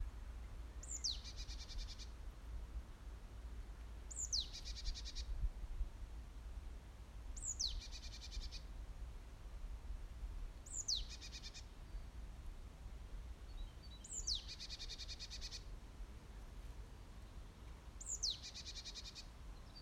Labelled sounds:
Marsh Tit (Poecile palustris)
- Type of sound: call
- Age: adult
- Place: Great Britain (near Bewdley), Worcestershire, England, United Kingdom
- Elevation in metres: 40
- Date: 2021-04-23 14:30
- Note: Recorded on iphone. Two birds present calling from broad leaved woodland